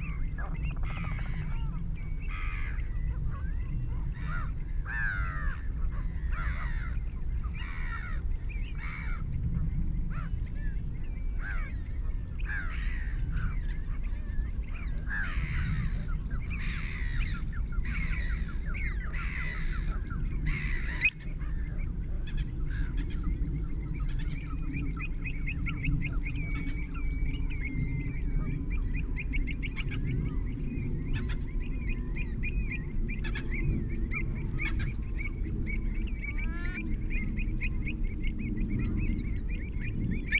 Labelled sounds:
Black-headed Gull (Chroicocephalus ridibundus)
- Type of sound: call